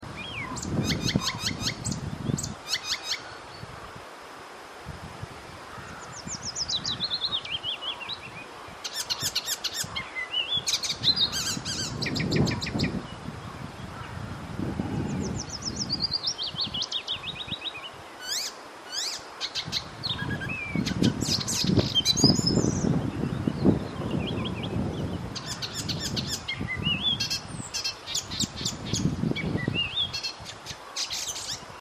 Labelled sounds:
Icterine Warbler (Hippolais icterina)
- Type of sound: song
- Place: Leivestad soer, Lindaas, Hordaland, Norway
- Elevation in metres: 25
- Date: 2011-05-23 10:30